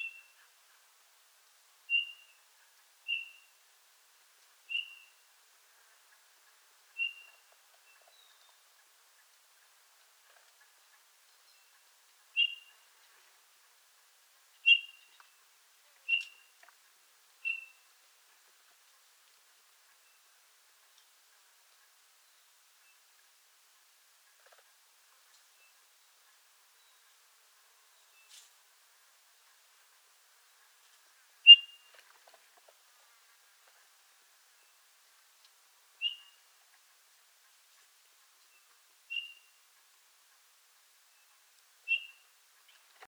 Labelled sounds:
Townsend's Solitaire (Myadestes townsendi)